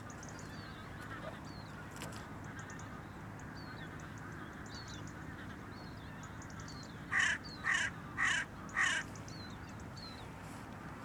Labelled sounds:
Eurasian Siskin (Spinus spinus)
- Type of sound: flight call
- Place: Wijk bij Duurstede, Wijk bij Duurstede, Utrecht, Netherlands
- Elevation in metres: 4
- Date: 2019-10-23 8:18
- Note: Fflight calls of 2 birds given during autumn migration. Other species are resident. Olympus LS12 with 2 Primo EM172 mics